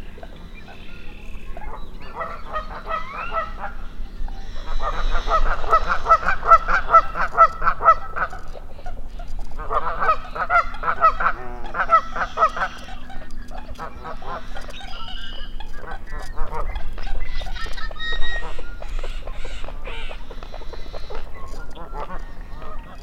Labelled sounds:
Canada Goose (Branta canadensis)